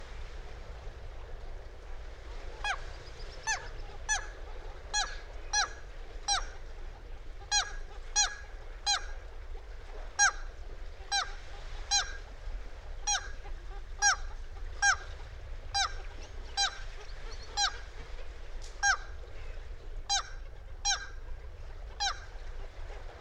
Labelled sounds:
Black-legged Kittiwake (Rissa tridactyla)
- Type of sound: call
- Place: Wicklow, County Wicklow, Ireland
- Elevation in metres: 0
- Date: 2022-05-02 3:14